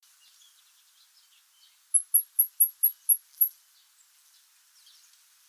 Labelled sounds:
Lesser Whitethroat (Curruca curruca)
- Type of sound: call
- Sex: male
- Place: Lublin, Lublin County, Lublin Voivodeship, Poland
- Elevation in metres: 200
- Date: 2014-04-13 09:30
- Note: Call by a single male inbetween few subsong phrases